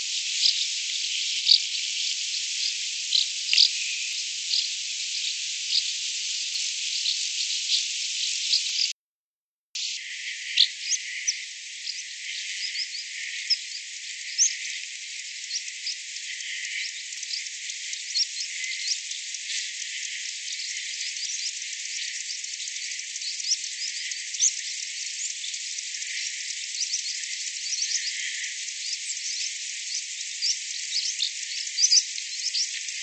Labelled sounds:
Common House Martin (Delichon urbicum)
- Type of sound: flight call
- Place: Frontera del Portalet, Huesca, Aragon, France
- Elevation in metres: 2200
- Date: 2013-08-05 10:00
- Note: 2 sequences of the same recording